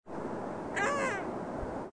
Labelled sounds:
Yellow-legged Gull (Larus michahellis)
- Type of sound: call
- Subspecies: atlantis
- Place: Montaña Clara, Lanzarote, Las Palmas, Canary Islands, Spain
- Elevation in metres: 200
- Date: 2020-01-30 07:00